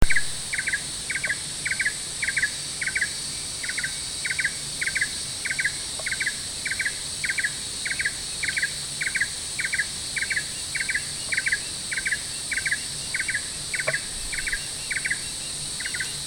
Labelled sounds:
Blue-eared Barbet (Psilopogon duvaucelii)
- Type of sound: call
- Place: Kyaikto (near Ka Dai Dutt), Thaton, Mon State, Myanmar
- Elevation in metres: 1000
- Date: 2016-12-29 08:00